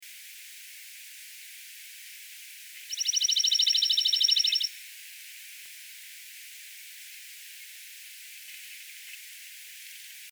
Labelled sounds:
Dark-eyed Junco (Junco hyemalis)
- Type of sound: song
- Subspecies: caniceps
- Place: Grand Mesa--south slope, (near Cedaredge), Delta County, Colorado, United States
- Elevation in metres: 2700
- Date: 2015-04-22 09:25